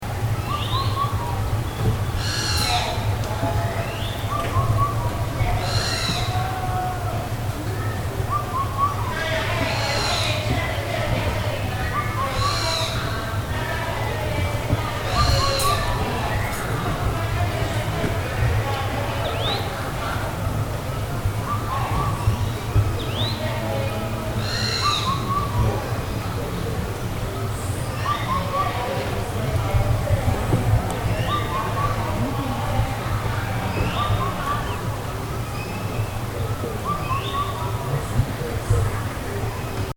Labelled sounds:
Indian Cuckoo (Cuculus micropterus)
- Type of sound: call
- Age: adult
- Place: Tianmushan Nature Reserve, Hangzhou Shi, Zhejiang Sheng, China
- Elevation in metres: 850
- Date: 2015-05-23 11:30
- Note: Recording made at the 'King of Trees' site in the reserve (many tourists present). The periodic single note harsh call I think would be Great Barbet. Recorded with Zoom H2n digital recorder in .wav format; normalized and later converted to mp3